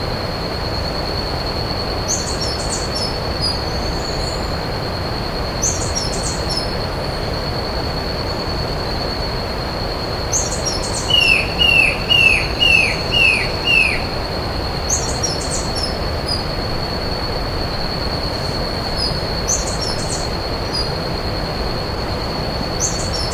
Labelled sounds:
Blue-lored Antbird (Percnostola immaculata)